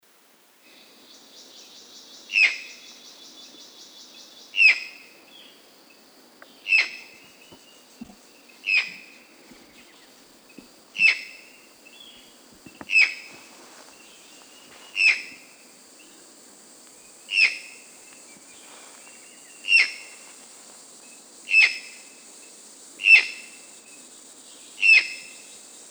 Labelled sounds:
Channel-billed Toucan (Ramphastos vitellinus)
- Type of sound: song
- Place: Reserva Biológica de Sooretama, ES, Brazil
- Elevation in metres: 90
- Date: 1998-10-29 09:40